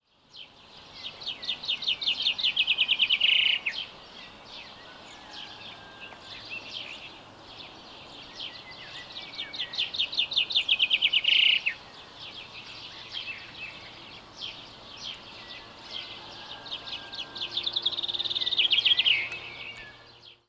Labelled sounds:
Common Chaffinch (Fringilla coelebs)
- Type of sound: song
- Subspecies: spodiogenys
- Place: El Guettar, Guetar, Gouvernorat de Gafsa, Tunisia
- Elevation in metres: 220
- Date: 2015-05-17 13:30